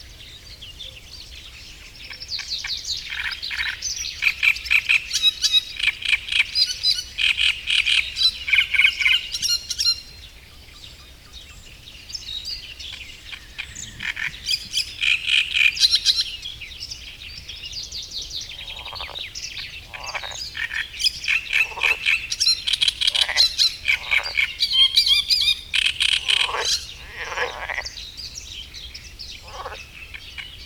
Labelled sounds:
Marsh Frog (Pelophylax ridibundus)
- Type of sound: advertisement call